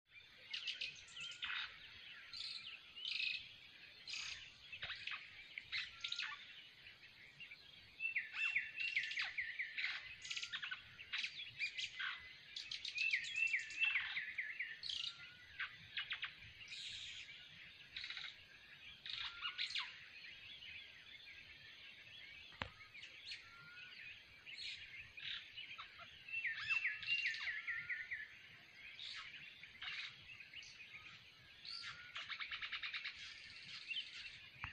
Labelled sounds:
White-browed Sparrow-Weaver (Plocepasser mahali)
- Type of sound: call
- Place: Mandegee farm, oloitoktok, Kenya
- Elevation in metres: 1500
- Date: 2020-11-22 5:42